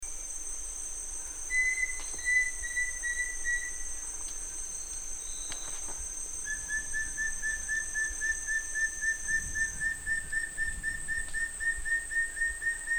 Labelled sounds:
Southern Nightingale-Wren (Microcerculus marginatus)
- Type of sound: song
- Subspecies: marginatus
- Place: Parque estadual Chandless, State of Acre, Brazil
- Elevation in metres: 180
- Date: 2019-05-07 08:30